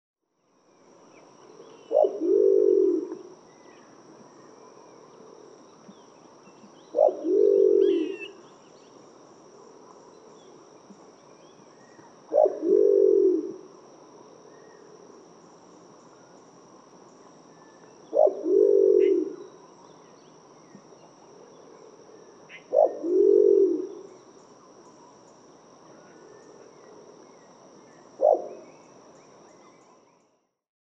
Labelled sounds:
Green Imperial Pigeon (Ducula aenea)
- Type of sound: song